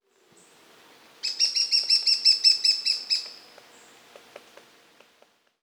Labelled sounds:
Lesser Spotted Woodpecker (Dryobates minor)
- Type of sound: call
- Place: Gmina Sosnowica (near Pieszowola), Parczew County, Lublin Voivodeship, Poland
- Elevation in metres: 170
- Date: 2023-08-18 18:00